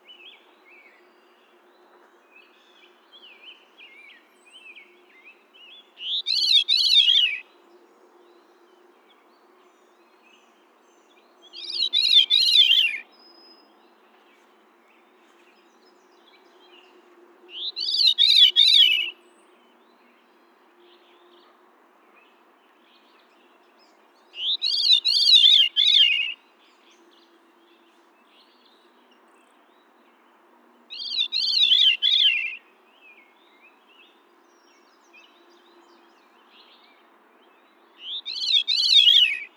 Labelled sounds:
Veery (Catharus fuscescens)